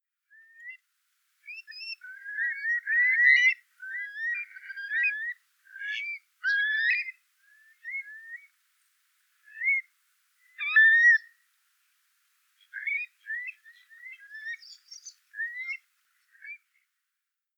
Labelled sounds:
Eurasian Curlew (Numenius arquata)
- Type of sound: call
- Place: De Waal, Texel, Noord-Holland, Netherlands
- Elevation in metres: 0
- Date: 2015-10-03 17:04